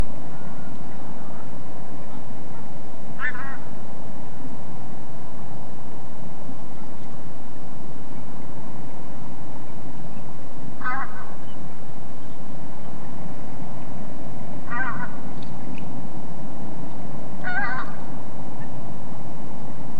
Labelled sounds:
Pink-footed Goose (Anser brachyrhynchus)
- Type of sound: nocturnal flight call
- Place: Ballyvoge, Cork, County Cork, Ireland
- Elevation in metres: 50
- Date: 2021-10-20 03:00